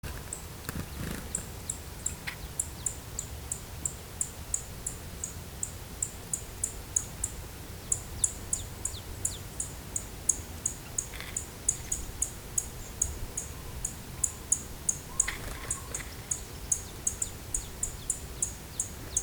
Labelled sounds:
Yellow-throated Bunting (Emberiza elegans)
- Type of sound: alarm call
- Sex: female
- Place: Khasanskiy rayon, Primorskiy kray, Russian Federation
- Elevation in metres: 130
- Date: 2015-05-12 08:00